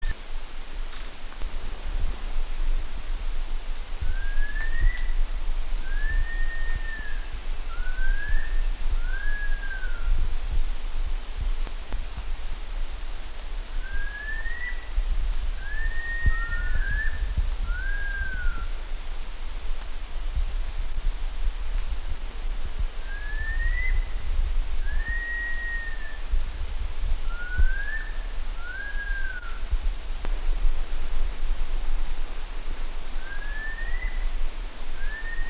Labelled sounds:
Barred Puffbird (Nystalus radiatus)
- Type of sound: song
- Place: Mindo, Pichincha, Ecuador
- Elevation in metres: 1500
- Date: 1990-06-17 12:00
- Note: Probably two birds, but not seen